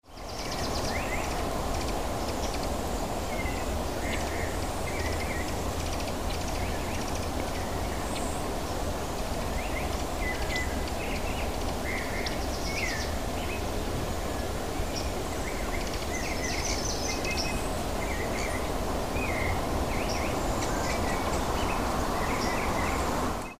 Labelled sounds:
White-eared Hummingbird (Basilinna leucotis)
- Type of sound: song
- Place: Montitlán, Cuauhtémoc Municipality, Colima, Colima, Mexico
- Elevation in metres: 2000
- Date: 2021-04-18 09:30
- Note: hábitat de lahar, en el borde, cercano a un matorral de flores